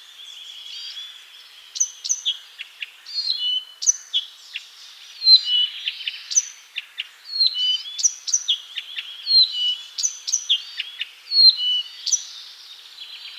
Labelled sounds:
Blyth's Reed Warbler (Acrocephalus dumetorum)
- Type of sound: song